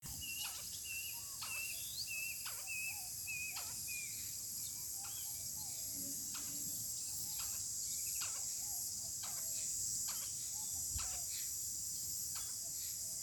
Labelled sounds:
White-browed Crake (Poliolimnas cinereus)
- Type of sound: alarm call
- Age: adult
- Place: Muirhead, City of Darwin, Northern Territory, Australia
- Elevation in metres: 20
- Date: 2021-12-04 08:30
- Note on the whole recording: alarm calls from a pair of flushed birds; one bird is making squeaky calls, the other, further off (20 m), responds with soft "chhh" calls